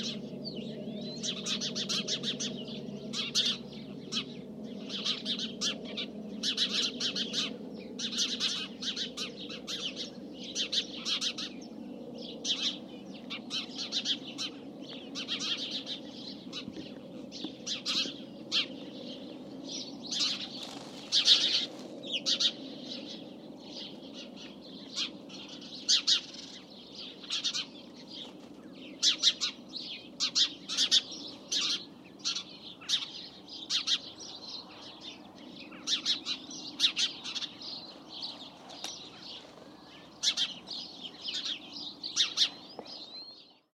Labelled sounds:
House Sparrow (Passer domesticus)